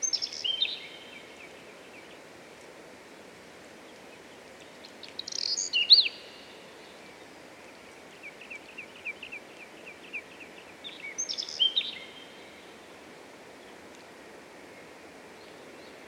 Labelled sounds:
Whinchat (Saxicola rubetra)
- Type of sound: song